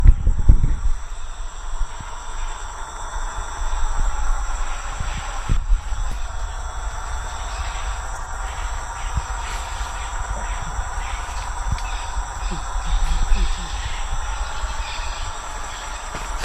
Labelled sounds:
Greater Ani (Crotophaga major)
- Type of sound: chorus
- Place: Puerto Almendra, Loreto, Peru
- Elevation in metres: 0
- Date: 2006-10-10 13:00
- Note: Weird birds